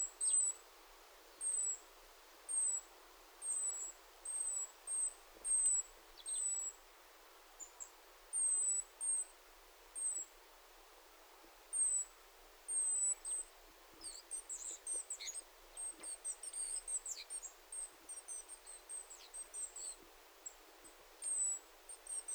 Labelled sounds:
Great Tit (Parus major)